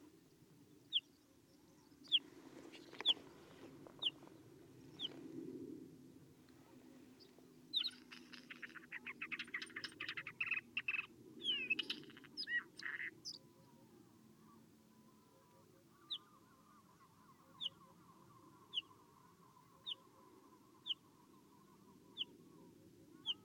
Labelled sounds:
Isabelline Wheatear (Oenanthe isabellina)
- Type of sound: song
- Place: Telmen Nuur, Mongolia
- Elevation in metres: 2170
- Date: 2013-05-28 06:11